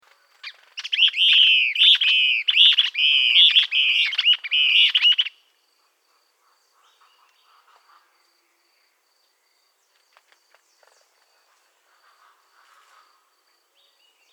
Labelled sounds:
Yellow-bellied Elaenia (Elaenia flavogaster)
- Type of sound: song
- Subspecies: flavogaster
- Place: Morro de Calzada, San Martin, Peru
- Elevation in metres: 850
- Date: 2009-12-21 05:30